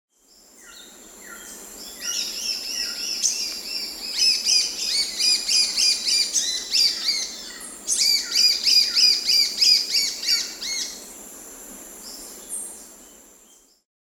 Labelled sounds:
White-ringed Flycatcher (Conopias albovittatus)
- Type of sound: call
- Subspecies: albovittatus
- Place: Esmeraldas: Playa de Oro, village and vicinity, Río Santiago, Ecuador
- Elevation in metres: 350
- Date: 1997-09-17